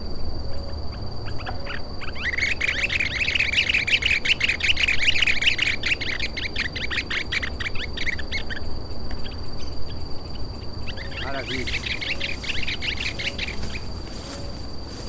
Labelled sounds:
Yellow Tyrannulet (Capsiempis flaveola)
- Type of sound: duet, song
- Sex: female, male
- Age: adult
- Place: Goiânia, Goiânia, State of Goiás, Brazil
- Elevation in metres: 800
- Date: 2022-05-02 07:00